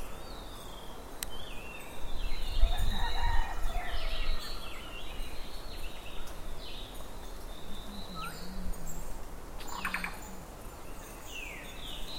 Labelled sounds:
Black-billed Cuckoo (Coccyzus erythropthalmus)
- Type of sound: call